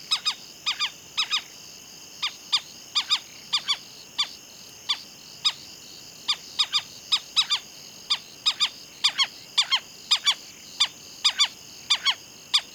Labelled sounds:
Little Owl (Athene noctua)
- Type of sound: call